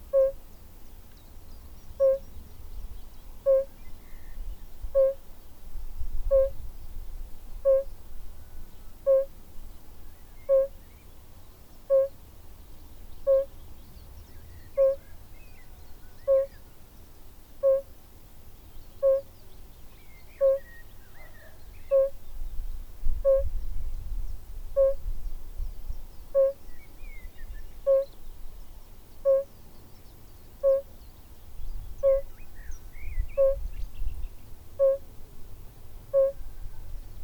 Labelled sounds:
Yellow-Bellied Toad (Bombina variegata)
- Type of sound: advertisement call